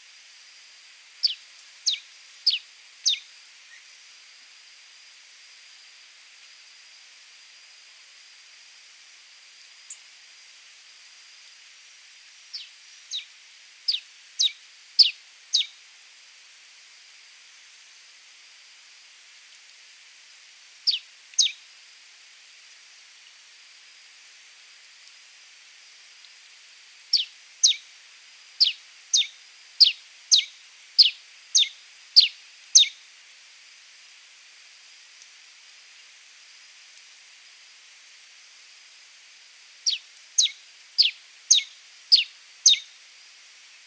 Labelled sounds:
Red Pileated Finch (Coryphospingus cucullatus)